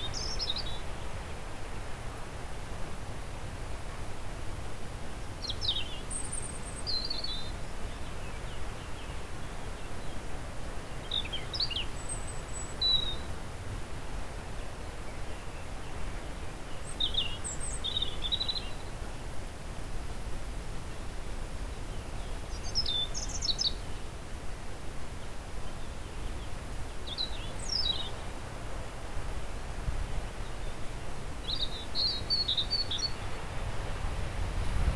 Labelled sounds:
European Robin (Erithacus rubecula)
- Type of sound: song